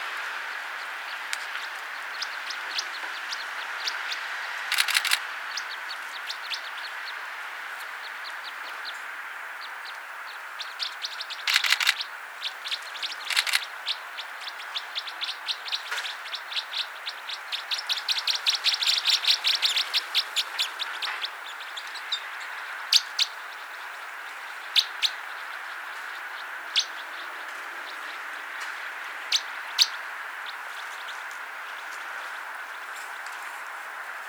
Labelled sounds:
Red Crossbill (Loxia curvirostra)
- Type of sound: call